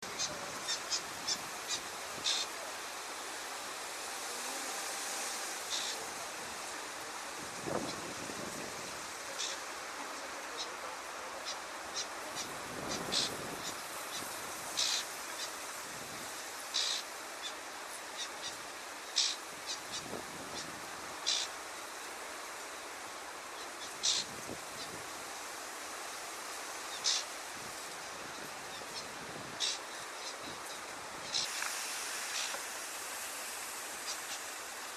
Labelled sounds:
Eurasian Reed Warbler (Acrocephalus scirpaceus)
- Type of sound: alarm call, begging call
- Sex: female, male
- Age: juvenile
- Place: Barrinha de Esmoriz (near Esmoriz), Espinho, Aveiro, Portugal
- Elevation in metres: 0
- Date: 2019-08-10 19:28